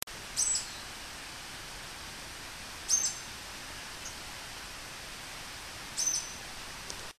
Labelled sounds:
Rufous-breasted Flycatcher (Leptopogon rufipectus)
- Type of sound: call
- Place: La Aurora, Galan, Yariguies, Santander, Colombia
- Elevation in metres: 2700